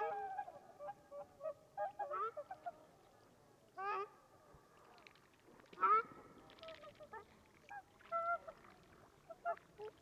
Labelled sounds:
Whooper Swan (Cygnus cygnus)
- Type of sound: song